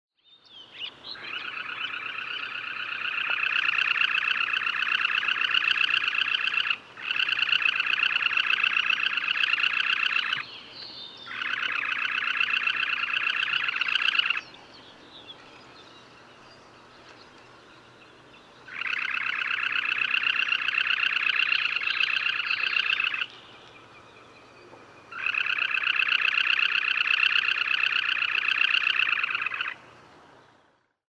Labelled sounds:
Semipalmated Sandpiper (Calidris pusilla)
- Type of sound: song
- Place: Barrow, North Slope, Alaska, United States
- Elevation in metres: 0
- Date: 2016-06-12 06:00